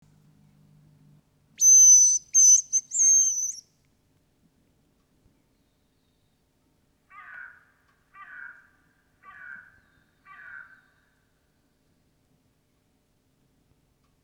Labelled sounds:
Hazel Grouse (Tetrastes bonasia)
- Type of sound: song
- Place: Marjoniemi, Heinola, Finland
- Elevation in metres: 130
- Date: 1988-04-04
- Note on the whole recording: morning